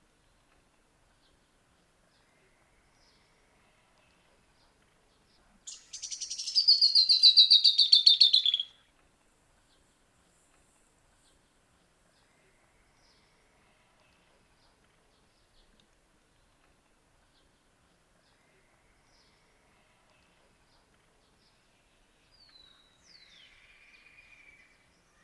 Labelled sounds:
Russet-mantled Softtail (Thripophaga berlepschi)
- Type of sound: song